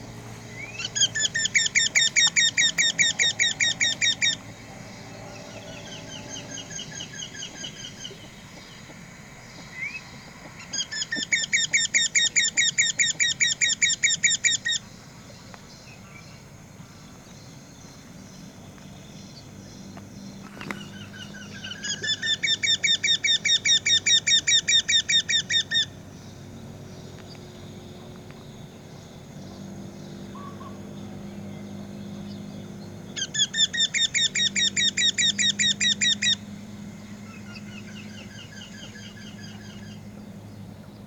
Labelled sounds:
Eurasian Wryneck (Jynx torquilla)
- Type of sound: duet, song
- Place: Saalekreis (near Leuna), Saxony-Anhalt, Germany
- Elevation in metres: 100
- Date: 2022-04-13 19:21